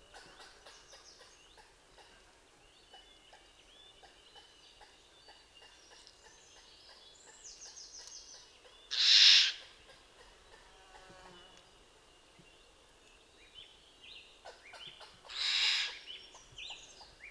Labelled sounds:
Steller's Jay (Cyanocitta stelleri)
- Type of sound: call